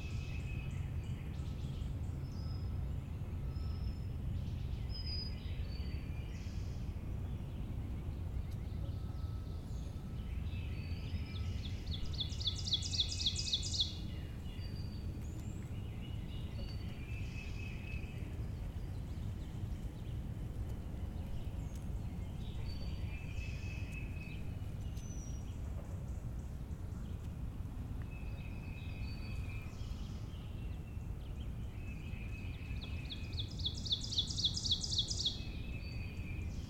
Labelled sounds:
Ovenbird (Seiurus aurocapilla)
- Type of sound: song